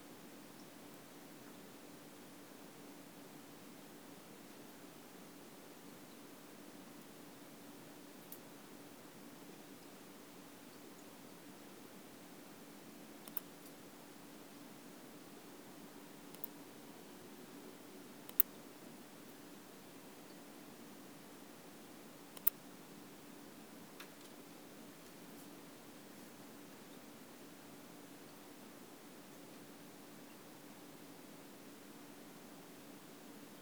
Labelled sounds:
Elimaea subcarinata
- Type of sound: calling song